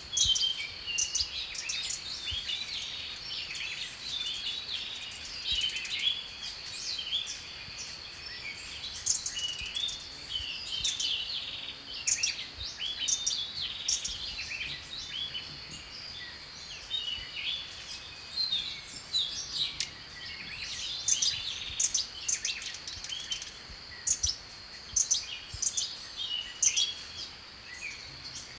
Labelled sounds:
Lesser Violetear (Colibri cyanotus)
- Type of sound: song